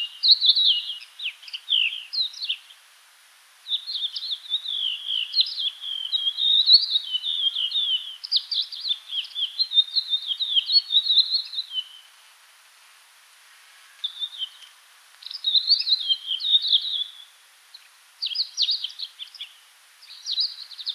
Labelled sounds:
Crested Lark (Galerida cristata)